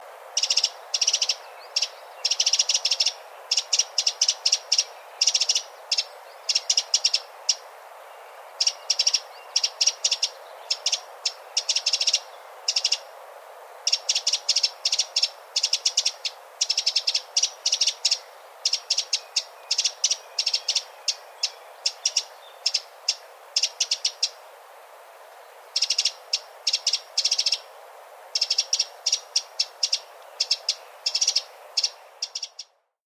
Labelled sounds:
Eurasian Wren (Troglodytes troglodytes)
- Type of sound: alarm call
- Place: Eriz, Thun District, Bern, Switzerland
- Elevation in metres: 1600
- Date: 2017-04-24 12:30